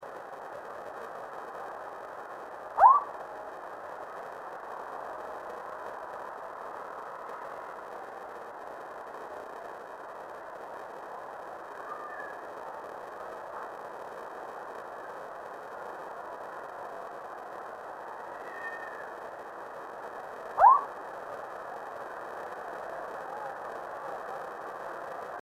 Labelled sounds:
Sunda Scops Owl (Otus lempiji)
- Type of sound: song
- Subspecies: lempiji
- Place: Palangka Raya town, Central Kalimantan, Indonesia
- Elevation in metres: 2
- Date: 2009-10-31 20:00
- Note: Male calling in gardens in the village